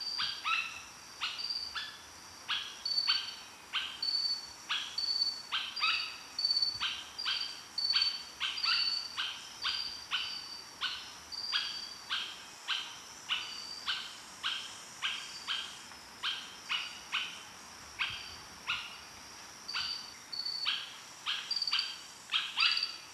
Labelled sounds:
Pernambuco Foliage-gleaner (Automolus lammi)